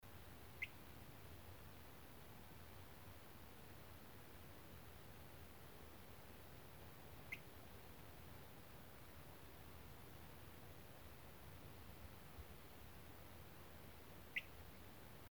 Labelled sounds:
White-tailed Shrike-Tyrant (Agriornis albicauda)
- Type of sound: call, song
- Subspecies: pollens
- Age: adult
- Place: Andes (near Llacao), Cuenca, Azuay, Ecuador
- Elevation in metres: 2500
- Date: 2019-10-20 09:00